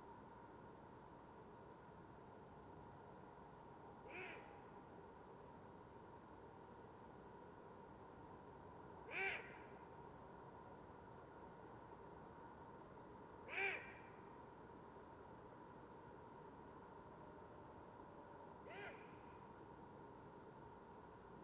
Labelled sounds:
Grey Heron (Ardea cinerea)
- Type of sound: nocturnal flight call